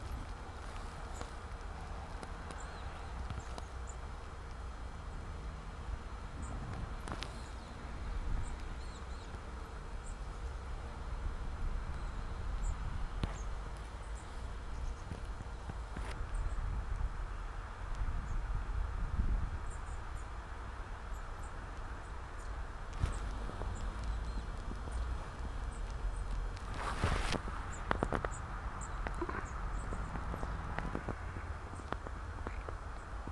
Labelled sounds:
Long-tailed Tit (Aegithalos caudatus)
- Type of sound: call
- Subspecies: caudatus
- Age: adult
- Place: Gmina Kęty (near Kęty), Powiat oświęcimski, Małopolskie, Poland
- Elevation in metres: 280
- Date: 2022-02-02 13:20
- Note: together with Parus major, some birds were mixed race caudatus x europaeus